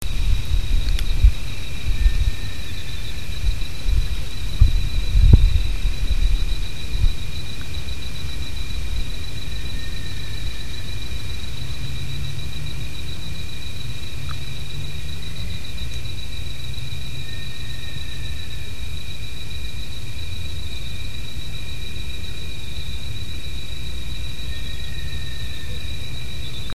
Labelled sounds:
Little Tinamou (Crypturellus soui)
- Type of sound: Song
- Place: Ocaña, Agua de la Virgen, Cerro de la virgen, Norte de Santander, Colombia
- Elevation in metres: 1600
- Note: Not the Tinamou we were looking for on the Magdalena Tinamou project